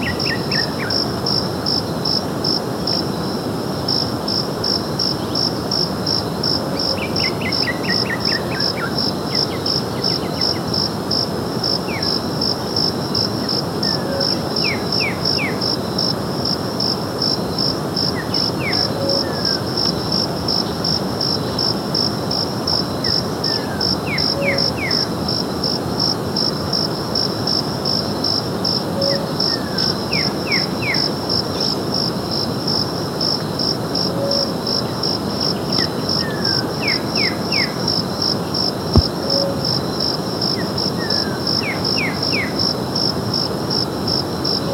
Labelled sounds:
Blue-grey Saltator (Saltator coerulescens)
- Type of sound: song